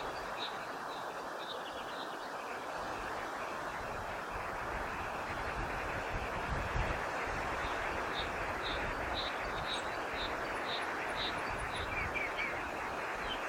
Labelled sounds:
Semicollared Flycatcher (Ficedula semitorquata)
- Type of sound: song